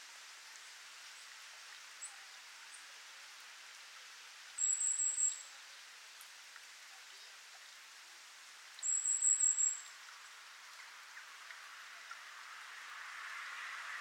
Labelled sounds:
Goldcrest (Regulus regulus)
- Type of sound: flight call
- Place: Coulaines, Sarthe, Pays de la Loire, France
- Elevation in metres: 50
- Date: 2020-11-01 10:00